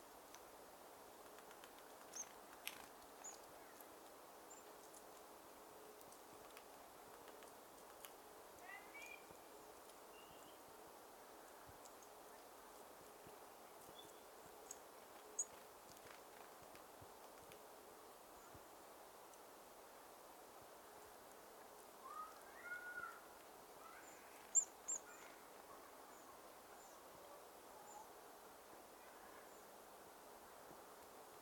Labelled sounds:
Willow Tit (Poecile montanus)